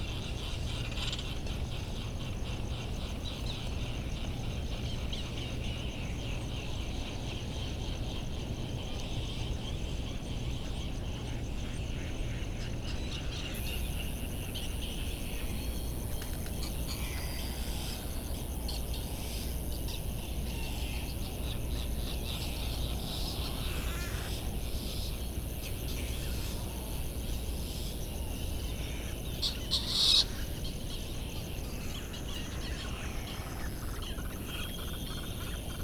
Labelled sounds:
Bonin Petrel (Pterodroma hypoleuca)